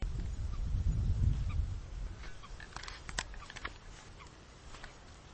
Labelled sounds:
Eurasian Coot (Fulica atra)
- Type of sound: call
- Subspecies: atra
- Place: Gmina Spytkowice (near Miejsce), Wadowice County, Małopolskie, Poland
- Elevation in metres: 220
- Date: 2021-05-03 12:50